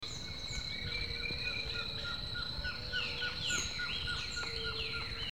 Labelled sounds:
Surucua Trogon (Trogon surrucura)
- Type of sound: song
- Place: Pque Urugua-í, Paraje María Soledad, Misiones, Argentina
- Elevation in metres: 310